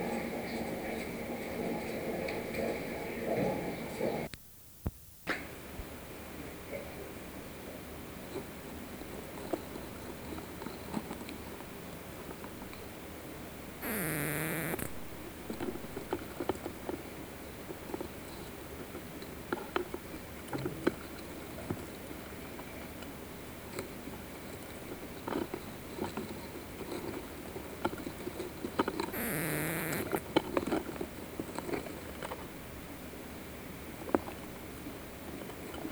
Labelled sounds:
Poecilimon pulcher
- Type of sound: calling song